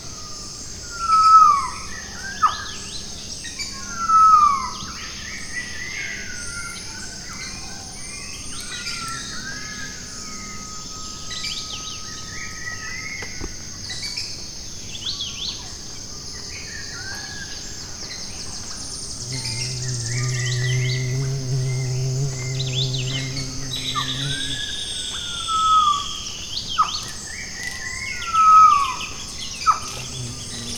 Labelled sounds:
Pavonine Quetzal (Pharomachrus pavoninus)
- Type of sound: song